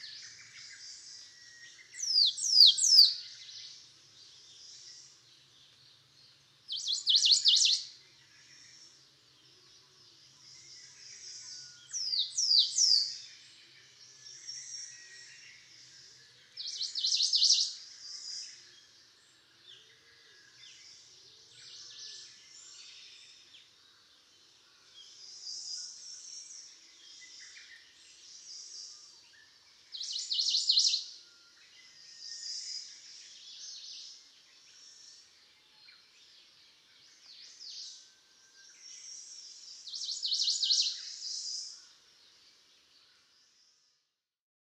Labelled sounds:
Ijima's Leaf Warbler (Phylloscopus ijimae)